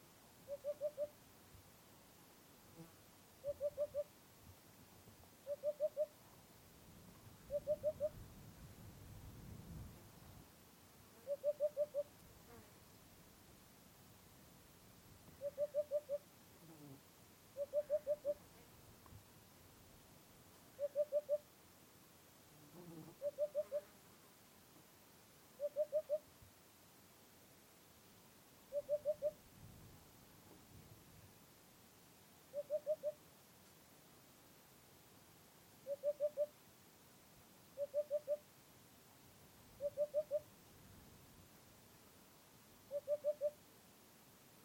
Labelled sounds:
Eurasian Hoopoe (Upupa epops)
- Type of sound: song
- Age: adult
- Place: Isla de Lanzarote (near Mozaga), Las Palmas, Canary Islands, Spain
- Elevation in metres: 200
- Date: 2023-12-17 17:00